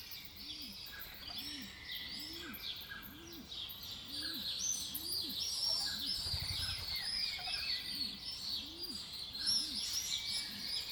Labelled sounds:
Pallid Swift (Apus pallidus)